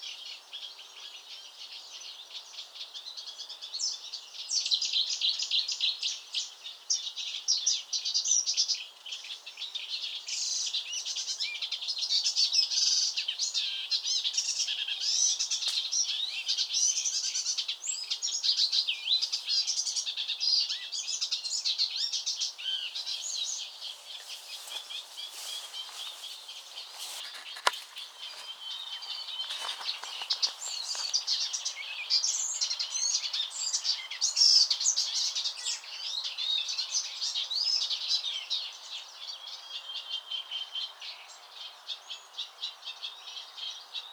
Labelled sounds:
Western Olivaceous Warbler (Iduna opaca)
- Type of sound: song